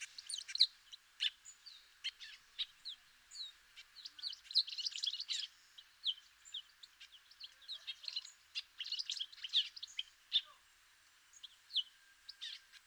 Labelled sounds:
Elegant Euphonia (Chlorophonia elegantissima)
- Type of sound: song